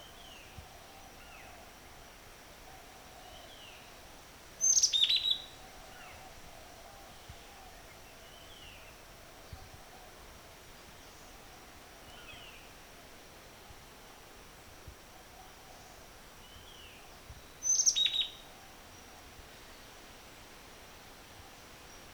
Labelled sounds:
Hainan Blue Flycatcher (Cyornis hainanus)
- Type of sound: song